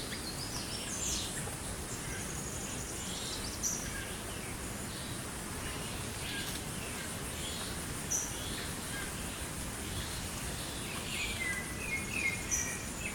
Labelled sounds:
Green-winged Saltator (Saltator similis)